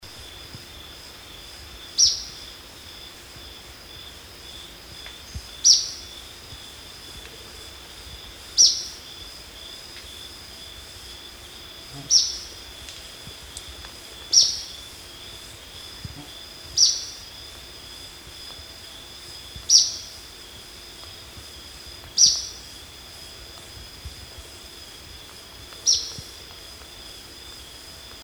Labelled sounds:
Ornate Flycatcher (Myiotriccus ornatus)
- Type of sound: call
- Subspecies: phoenicurus
- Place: Morona-Santiago: w-slope Cord. de Cutucú, Ecuador
- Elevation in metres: 1750
- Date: 2002-08-19 17:30